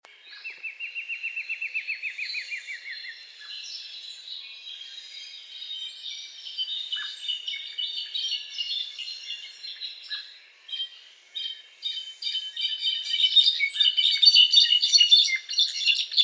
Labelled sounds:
Ivory-billed Woodcreeper (Xiphorhynchus flavigaster)
- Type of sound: song
- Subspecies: mentalis
- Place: Reserva Ecológica Sierra de San Juan--La Noria, Nayarit, Mexico
- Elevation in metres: 1300
- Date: 2019-04-26 06:22
- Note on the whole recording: interval altered at 1:25, 1:43, and 2:28 and 5:51; this series of recordings from about a ten minute period, 6:18 to 6:28; best after 2:38; both long and short songs (or short song = long call)